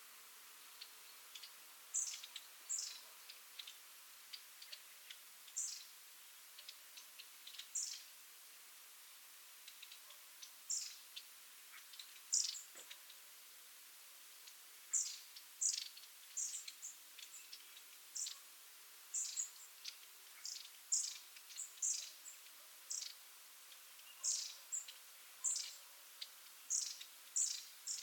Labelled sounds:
Long-tailed Tit (Aegithalos caudatus)
- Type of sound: call